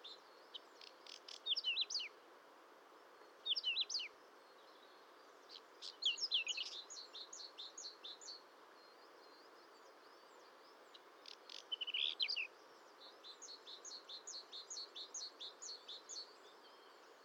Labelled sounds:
Whinchat (Saxicola rubetra)
- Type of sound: song